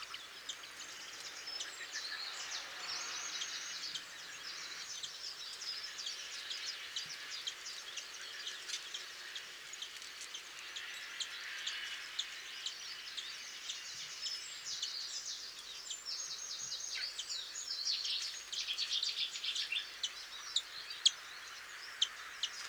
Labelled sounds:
Common Chiffchaff (Phylloscopus collybita)
- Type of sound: call